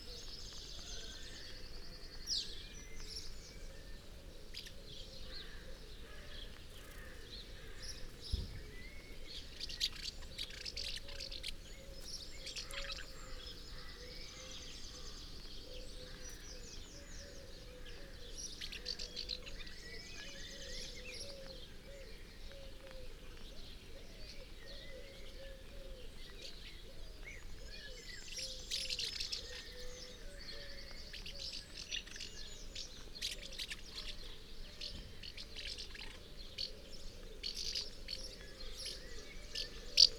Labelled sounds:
Common House Martin (Delichon urbicum)